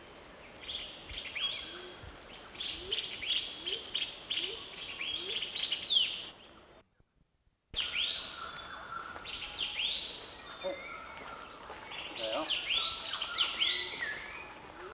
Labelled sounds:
Golden Cuckooshrike (Campochaera sloetii)
- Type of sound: song